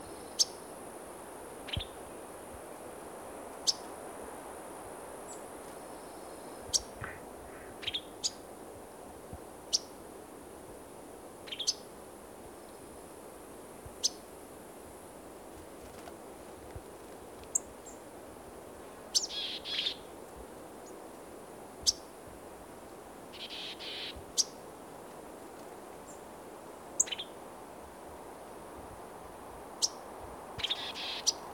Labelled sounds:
Audubon's Warbler (Setophaga auduboni)
- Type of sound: call
- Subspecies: auduboni
- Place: Mill Creek, Tehema County, California, United States
- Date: 2010-07-14 14:43
- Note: Audobon's Warbler Birds responding to pishing